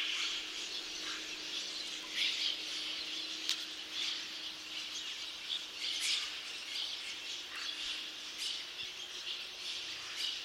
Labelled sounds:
American Cliff Swallow (Petrochelidon pyrrhonota)